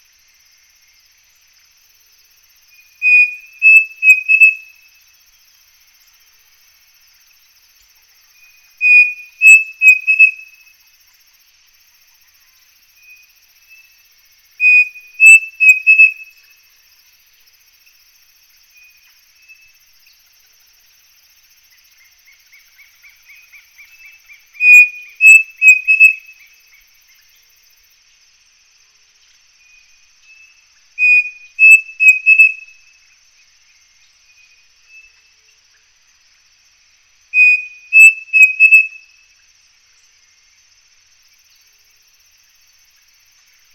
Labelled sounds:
Pavonine Cuckoo (Dromococcyx pavoninus)
- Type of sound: song